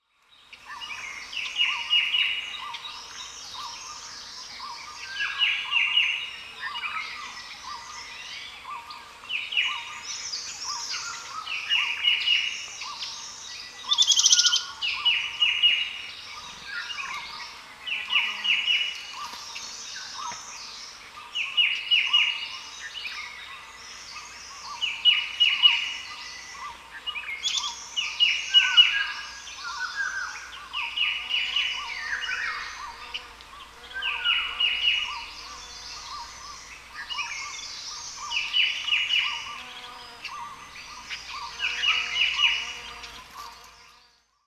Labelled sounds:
Blyth's Shrike-babbler (Pteruthius aeralatus)
- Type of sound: song
- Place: Upper Border Police Checkpoint, Doi Lang, Thailand
- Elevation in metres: 2000
- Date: 2016-03-05 08:30